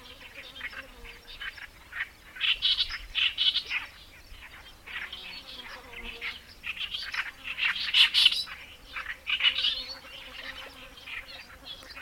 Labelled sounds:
Clamorous Reed Warbler (Acrocephalus stentoreus)
- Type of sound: song